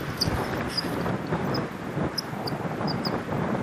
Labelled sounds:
White-rumped Sandpiper (Calidris fuscicollis)
- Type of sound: call
- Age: adult
- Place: Mostardas, Rio Grande do Sul, Brazil
- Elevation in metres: 10
- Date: 2021-11-10 9:19